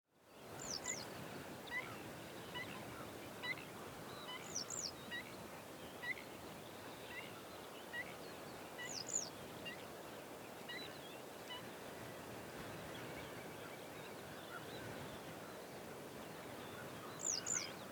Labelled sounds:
Western Yellow Wagtail (Motacilla flava)
- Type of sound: song
- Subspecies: feldegg
- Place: Bandar Torkaman, Golestan Province, Iran
- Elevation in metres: -30
- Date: 2022-04-25 10:00